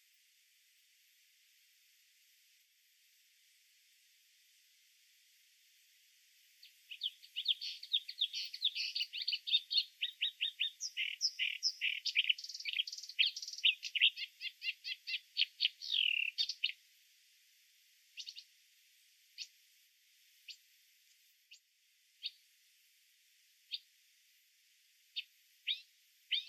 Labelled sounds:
Marsh Warbler (Acrocephalus palustris)
- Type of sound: song